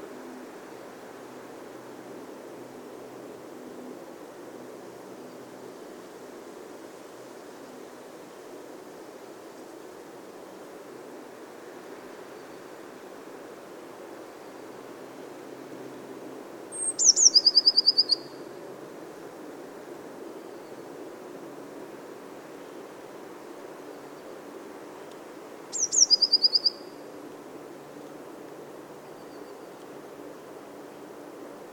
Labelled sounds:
Eurasian Blue Tit (Cyanistes caeruleus)
- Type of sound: song